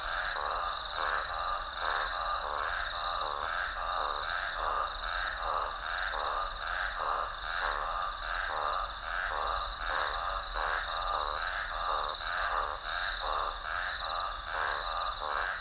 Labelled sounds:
Garman's Toad (Sclerophrys garmani)
- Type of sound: advertisement call